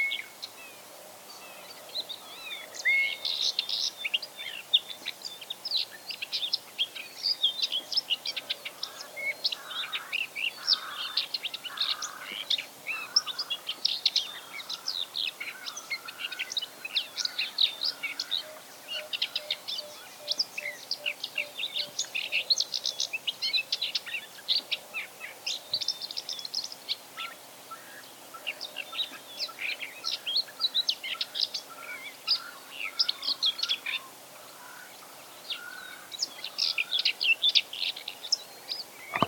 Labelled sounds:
Marsh Warbler (Acrocephalus palustris)
- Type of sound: song